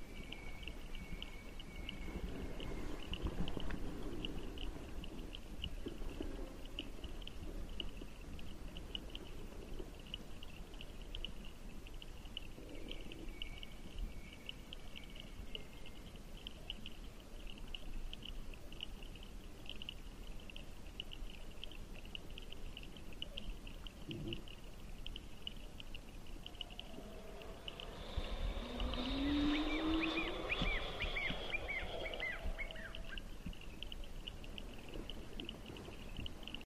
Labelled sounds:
Jameson's Snipe (Gallinago jamesoni)
- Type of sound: display